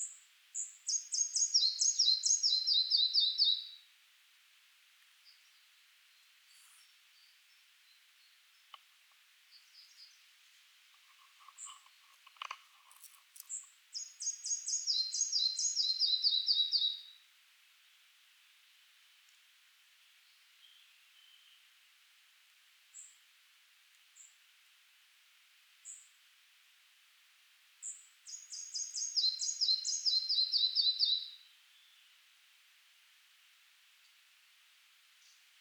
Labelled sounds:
Red-breasted Flycatcher (Ficedula parva)
- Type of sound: song